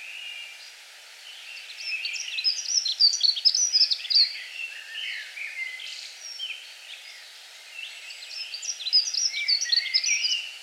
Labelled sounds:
Dunnock (Prunella modularis)
- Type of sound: song